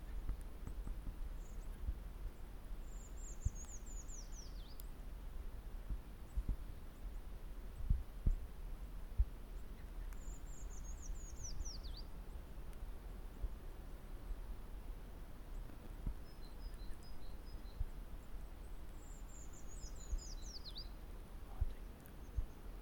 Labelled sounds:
Eurasian Treecreeper (Certhia familiaris)
- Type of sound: song
- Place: La Cluse-et-Mijoux, Doubs, Bourgogne-Franche-Comté, France
- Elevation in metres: 850
- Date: 2021-03-16 09:00